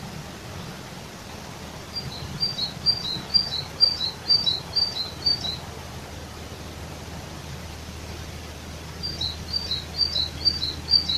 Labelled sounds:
Great Tit (Parus major)
- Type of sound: song